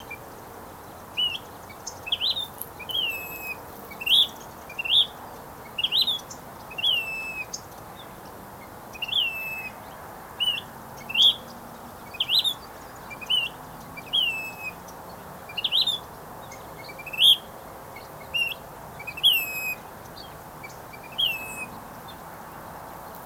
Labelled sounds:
Say's Phoebe (Sayornis saya)
- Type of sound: call, song
- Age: adult
- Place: Tucson, Pima County, Arizona, United States
- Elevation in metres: 750
- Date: 2022-11-11 08:00
- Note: Normalized, HP filtered and trimmed with Ocenaudio. Recorded from typical urban shrubs along a dry bosque. Mesquites, oleanders. Singing / calling performed after an extensive agonistic interaction between two individuals. While SAPHs nest in the area, I presume these birds were interacting over winter feeding areas